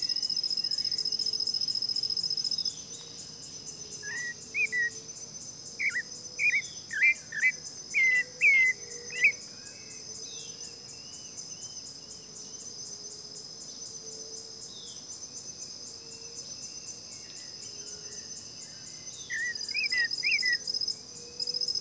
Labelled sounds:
Pale-breasted Thrush (Turdus leucomelas)
- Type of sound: dawn song